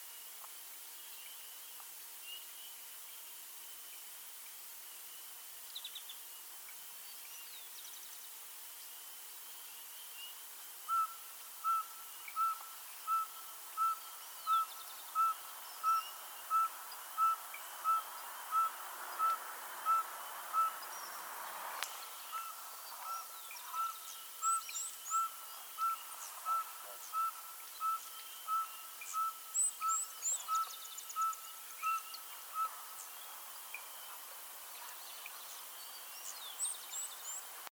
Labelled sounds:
Yungas Pygmy Owl (Glaucidium bolivianum)
- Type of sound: song